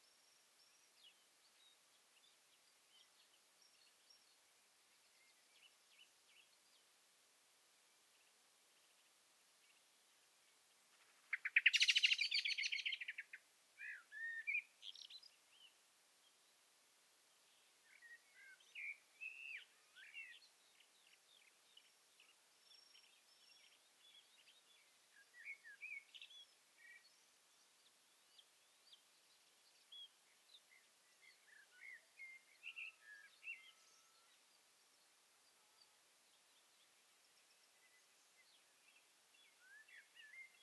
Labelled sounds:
Common Blackbird (Turdus merula)
- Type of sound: song